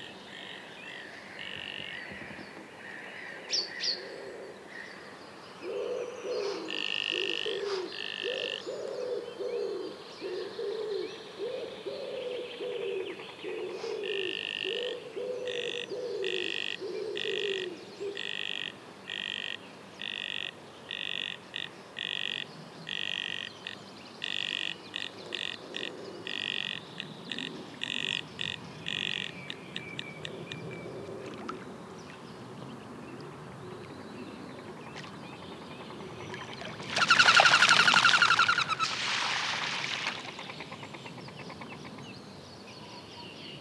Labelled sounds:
Common Goldeneye (Bucephala clangula)
- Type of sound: call